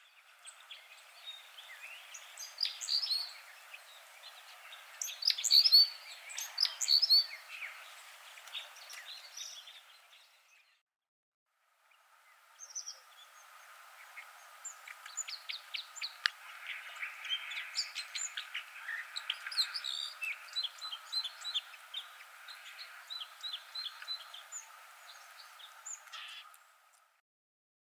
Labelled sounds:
Red Crossbill (Loxia curvirostra)
- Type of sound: flight song